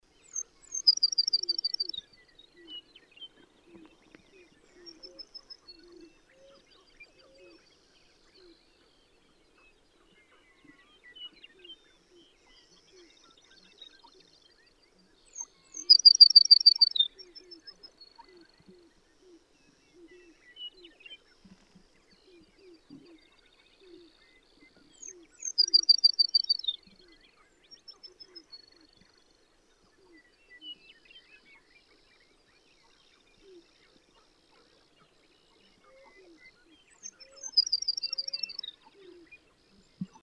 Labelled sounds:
Baird's Sparrow (Centronyx bairdii)
- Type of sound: song
- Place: Old Post No. 43 (near Fir Mountain), Division No. 3, Saskatchewan, Canada
- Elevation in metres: 850
- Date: 2014-06-08 04:38
- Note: ID presumed; song before sunrise; not sure how it fits in with the individuals 1-4 identified on other recordings